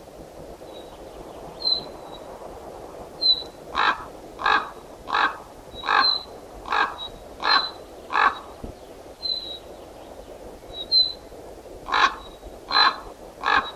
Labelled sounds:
Northern Raven (Corvus corax)
- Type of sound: call